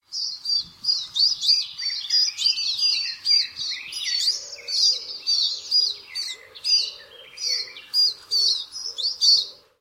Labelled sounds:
Eurasian Siskin (Spinus spinus)
- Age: juvenile
- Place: Pehtsalo, Laitila, Southwest Finland, Finland
- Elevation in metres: 30
- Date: 2011-06-20 06:30